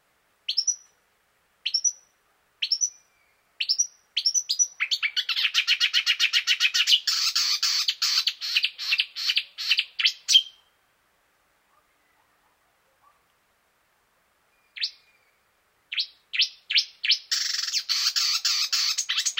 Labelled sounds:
Marsh Warbler (Acrocephalus palustris)
- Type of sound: song